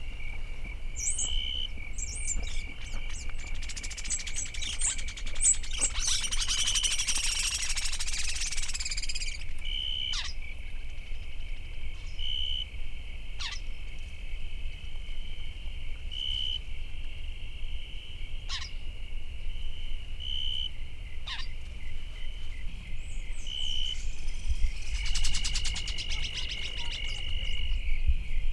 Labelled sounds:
White-throated Towhee (Melozone albicollis)
- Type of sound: call
- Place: Monte Alban, Oaxaca, Mexico
- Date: 2006-01-04 17:00
- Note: I believe all these noises are referable to this species